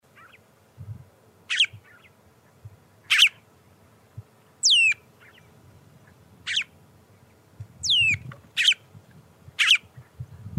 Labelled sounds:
Yellow-rumped Marshbird (Pseudoleistes guirahuro)
- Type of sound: call
- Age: adult
- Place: Patrocínio, Minas Gerais State, Brazil
- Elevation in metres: 950
- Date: 2022-06-13 16:00